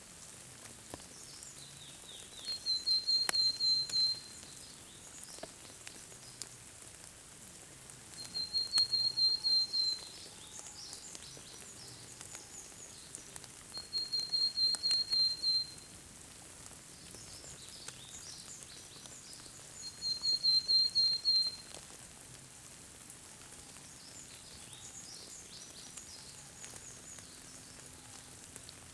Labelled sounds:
Willow Tit (Poecile montanus)